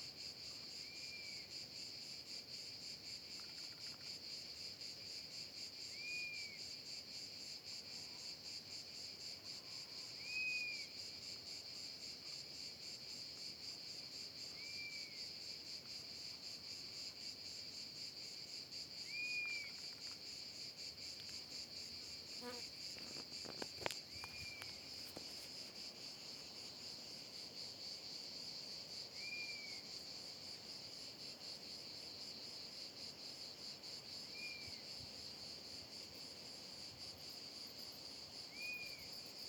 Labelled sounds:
European Honey Buzzard (Pernis apivorus)
- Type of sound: flight call